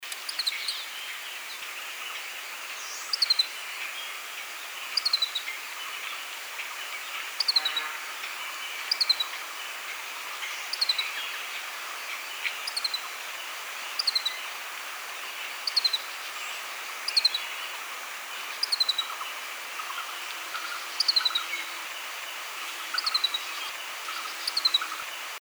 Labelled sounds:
Vietnamese Greenfinch (Chloris monguilloti)
- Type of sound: call
- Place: Ta Nung Valley, Da Lat, Vietnam
- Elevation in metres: 1200
- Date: 2014-03-07 10:32